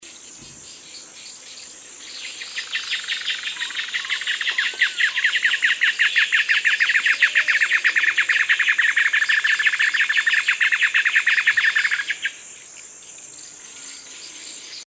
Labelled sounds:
Grey-crested Cacholote (Pseudoseisura unirufa)
- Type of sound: duet, song
- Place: Aquidauana, MS. Fazenda Aguapé, Brazil
- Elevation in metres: 130
- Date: 2004-07-15 15:57
- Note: Pasture with scattered trees